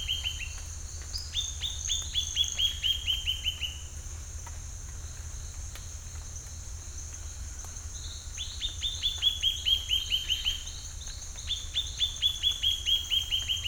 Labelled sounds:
Scaly-throated Leaftosser (Sclerurus guatemalensis)
- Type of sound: song